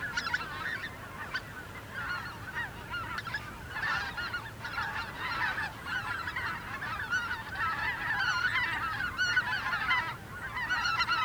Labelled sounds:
Greater White-fronted Goose (Anser albifrons)
- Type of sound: flight call